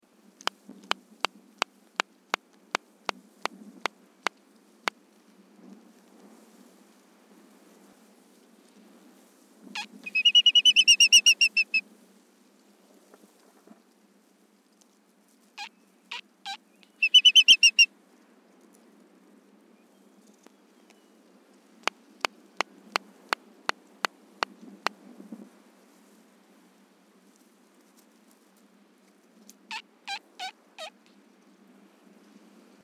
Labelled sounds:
Laysan Albatross (Phoebastria immutabilis)
- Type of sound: call, duet
- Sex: female, male
- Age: adult
- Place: Isla Clarion, Mexico
- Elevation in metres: 10
- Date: 2022-03-05 15:30
- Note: call, clappering bill